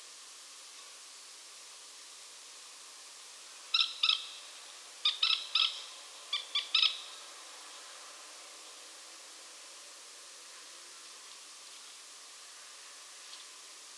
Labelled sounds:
Common Moorhen (Gallinula chloropus)
- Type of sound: nocturnal flight call
- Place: Premià de Mar, Spain
- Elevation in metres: 0
- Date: 2021-05-04 00:30